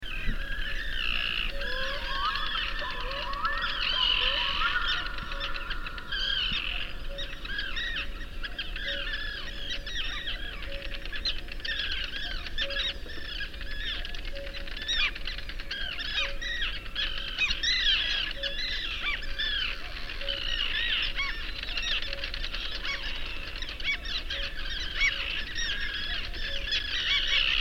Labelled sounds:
Common Tern (Sterna hirundo)
- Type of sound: alarm call
- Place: Espoo, Helsinki, Uusimaa, Finland
- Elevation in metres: 70
- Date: 2011-05-22 07:00
- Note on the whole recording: A small breeding colony is very agitated because of the presence of a Hooded Crow